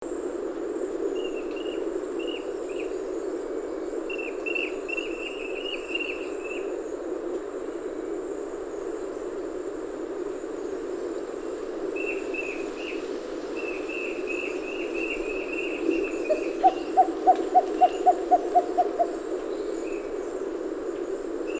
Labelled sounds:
Olive Bee-eater (Merops superciliosus)
- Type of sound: call
- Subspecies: superciliosus
- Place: Vohibinany, Toamasina, Madagascar
- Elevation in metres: 30
- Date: 2010-11-24 18:00